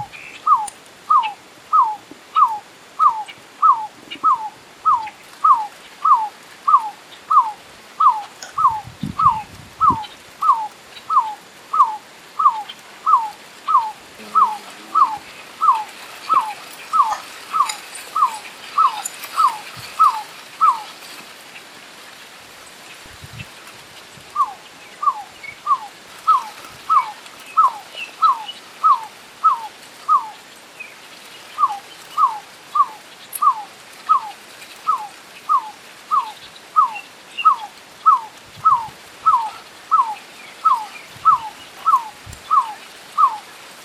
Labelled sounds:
Long-tailed Ground Dove (Uropelia campestris)
- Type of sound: song